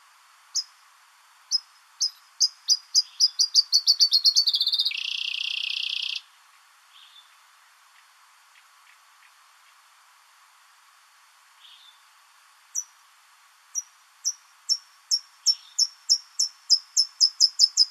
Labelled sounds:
Knysna Warbler (Bradypterus sylvaticus)
- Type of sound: alarm call, song
- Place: Port Alfred, Eastern Cape, South Africa
- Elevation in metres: 0
- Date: 2015-07-12 15:23
- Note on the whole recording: Dominant bird singing while another bird is giving soft "prrt" alarm or contact call